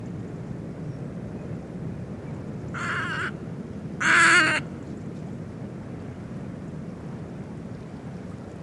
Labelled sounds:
Little Egret (Egretta garzetta)
- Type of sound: flight call
- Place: Barleycove, County Cork, Ireland
- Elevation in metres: 0
- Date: 2022-11-02 07:30